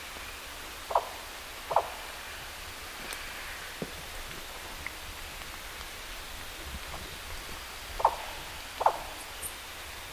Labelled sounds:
Cinnabar Boobook (Ninox ios)
- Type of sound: call
- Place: Lore Lindu National Park, Sulawesi, Indonesia
- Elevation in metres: 1900
- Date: 2013-09-28 04:00